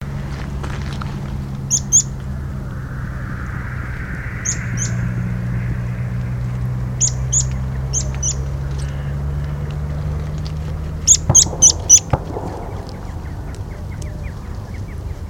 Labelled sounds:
Meadow Pipit (Anthus pratensis)
- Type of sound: flight call
- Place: Great Britain (near Foxley), Wiltshire, England, United Kingdom
- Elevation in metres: 80
- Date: 2020-12-30 13:40